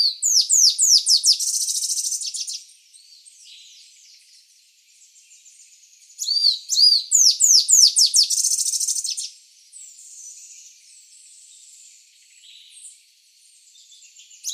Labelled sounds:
Choco Brushfinch (Atlapetes crassus)
- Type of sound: song